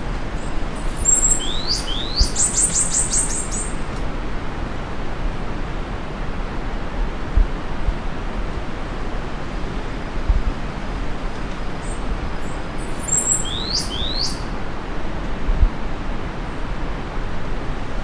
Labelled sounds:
Slate-colored Seedeater (Sporophila schistacea)
- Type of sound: song